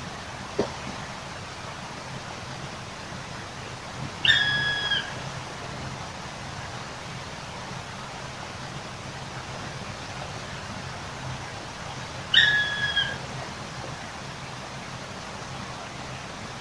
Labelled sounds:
Black Woodpecker (Dryocopus martius)